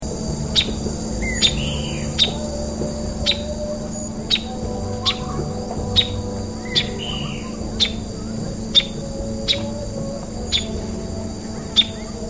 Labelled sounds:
Pale-legged Hornero (Furnarius leucopus)
- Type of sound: call
- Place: Hamburgo, Riberalta, Beni, Bolivia
- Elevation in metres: 135
- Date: 1994-04-01 18:30
- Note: In low vegetation along a little creek, close to town